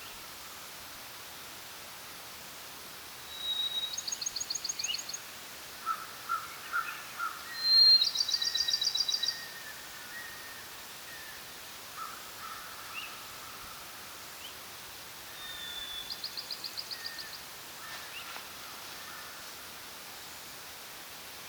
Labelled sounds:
Bachman's Sparrow (Peucaea aestivalis)
- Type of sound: song